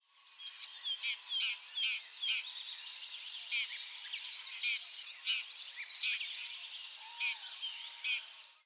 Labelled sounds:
Red-backed Shrike (Lanius collurio)
- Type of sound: call
- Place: Pevestorfer Wiesen, Hoehbeck, Niedersachsen, Germany
- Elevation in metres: 20
- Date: 2016-05-05 05:00